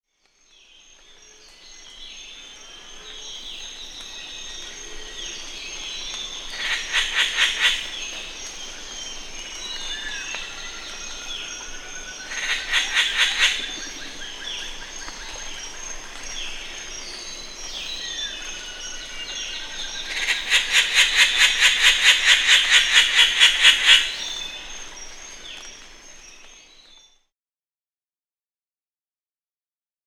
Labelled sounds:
Bornean Black Magpie (Platysmurus aterrimus)
- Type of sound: song
- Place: Danum Valley, Sabah, Borneo, Malaysia
- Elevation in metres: 300